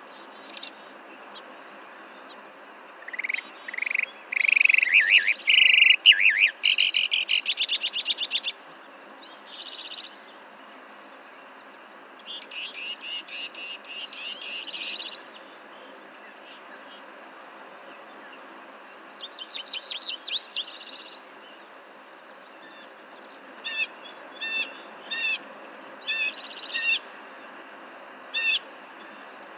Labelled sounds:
Northern Mockingbird (Mimus polyglottos)
- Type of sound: song